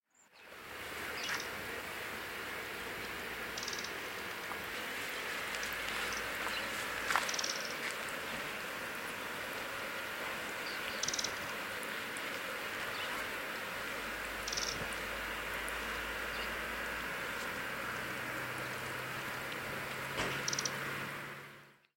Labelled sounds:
Red-breasted Flycatcher (Ficedula parva)
- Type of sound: call
- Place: Qatbit Central Desert, Oman
- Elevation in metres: 160
- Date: 2014-10-30 16:06